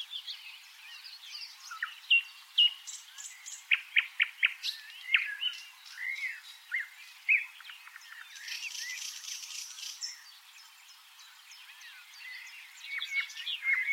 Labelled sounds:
Thrush Nightingale (Luscinia luscinia)
- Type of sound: song